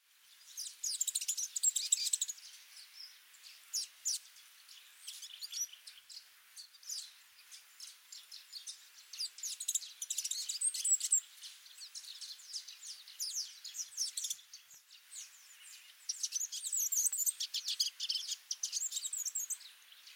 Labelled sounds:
Beautiful Sunbird (Cinnyris pulchellus)
- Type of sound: song
- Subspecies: pulchellus
- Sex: male
- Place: Langue de Barbarie NP, Saint-Louis, Senegal
- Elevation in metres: 0
- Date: 2015-04-04 10:30